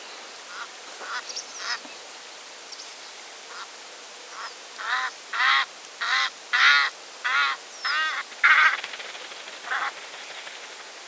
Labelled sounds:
Egyptian Goose (Alopochen aegyptiaca)
- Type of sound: alarm call, flight call
- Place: Landkreis Vorpommern-Greifswald (near Wackerow), Mecklenburg-Vorpommern, Germany
- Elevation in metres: 0
- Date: 2021-04-10 16:30
- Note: 2 geese were sitting beside the river Ryck (near Greifswald) and flew away when I came; at the end wing beats; Tascam DR-100 MKiii + 40cm parabolic mic; wav: 48kHz 24bit; 11s; mp3: 320kBps; HP700Hz 12dB; 11s